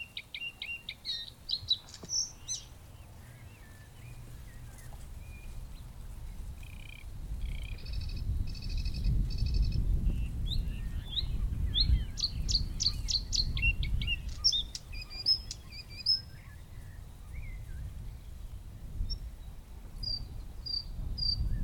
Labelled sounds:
Bluethroat (Luscinia svecica)
- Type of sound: song